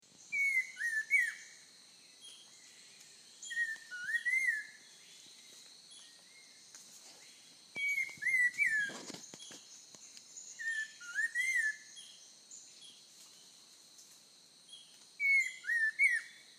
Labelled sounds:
Abbott's Babbler (Malacocincla abbotti)
- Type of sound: song
- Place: Sri Phang Nga National Park, Khura Buri, Chang Wat Phang-nga, Thailand
- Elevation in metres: 70
- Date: 2016-04-13 06:30
- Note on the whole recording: From about 10' away